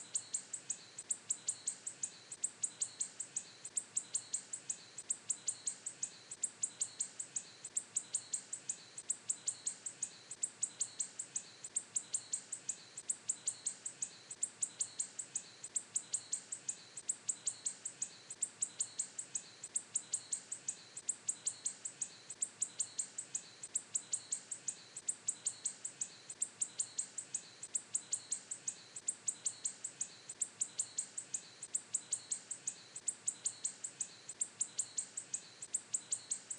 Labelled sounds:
Wood Warbler (Phylloscopus sibilatrix)
- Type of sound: song